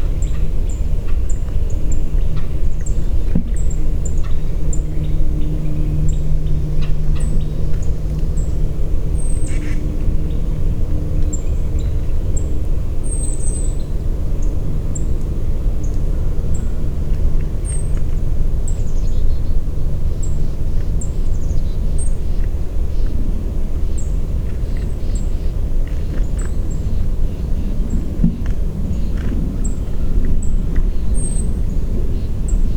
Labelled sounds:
Carolina Chickadee (Poecile carolinensis)
- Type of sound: call